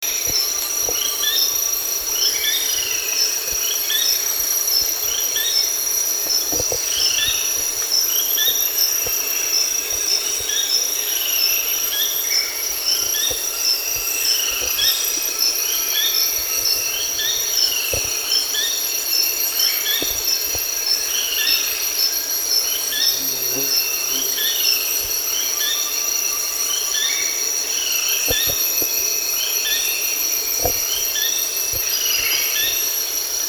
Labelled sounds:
Chestnut-throated Spinetail (Synallaxis cherriei)
- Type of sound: song
- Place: Purus River, Boca do Acre, State of Amazonas, Brazil
- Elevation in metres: 150
- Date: 2017-06-27 07:00
- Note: FCF02194 - Fonoteca Casa da Floresta